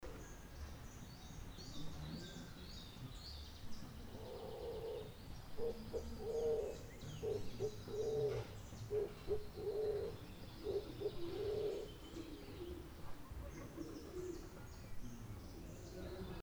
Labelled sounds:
Spot-winged Pigeon (Patagioenas maculosa)
- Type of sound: song
- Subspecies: albipennis
- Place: Yavi, Jujuy, Argentina
- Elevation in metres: 3500
- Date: 2012-02-14 10:00